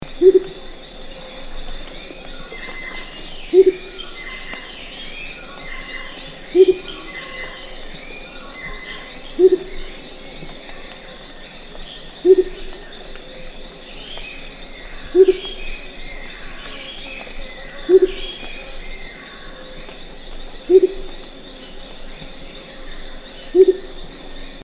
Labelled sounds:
Rufous Motmot (Baryphthengus martii)
- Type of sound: song
- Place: Porto Velho, Rondônia, Brazil
- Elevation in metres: 100
- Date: 2015-11-03 06:00